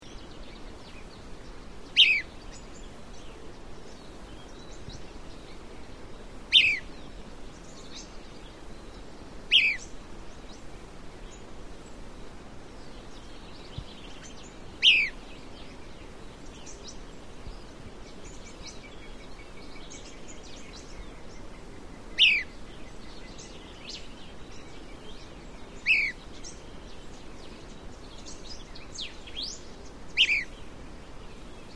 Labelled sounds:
White-crested Elaenia (Elaenia albiceps)
- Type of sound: call
- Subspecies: albiceps
- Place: Camillaya, near Inquisivi, La Paz, Bolivia
- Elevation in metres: 2750
- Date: 1993-12-05 8:30